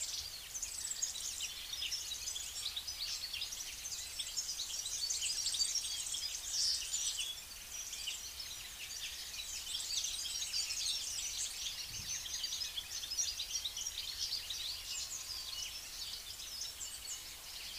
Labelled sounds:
European Serin (Serinus serinus)